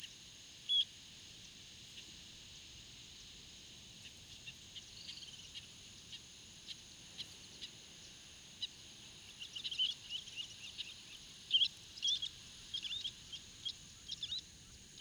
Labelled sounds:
Semipalmated Plover (Charadrius semipalmatus)
- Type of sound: flight call
- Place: ASHRAM PUERTO ESCONDIDO, El Tomatal Santa María Colotepec, Oaxaca, Mexico
- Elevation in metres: 10
- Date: 2022-11-07 08:27